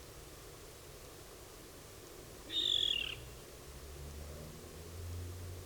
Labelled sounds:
Water Rail (Rallus aquaticus)
- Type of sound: nocturnal flight call
- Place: Tjele, Viborg Municipality, Central Denmark Region, Denmark
- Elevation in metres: 10
- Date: 2023-07-09 02:00